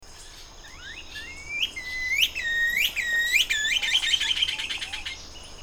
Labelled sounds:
Northern Barred Woodcreeper (Dendrocolaptes sanctithomae)
- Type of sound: song
- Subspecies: sanctithomae
- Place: La Selva, Sarapiqui, Heredia, Costa Rica
- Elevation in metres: 400
- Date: 2011-02-10 06:30
- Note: natural song given from a bird near a nest cavity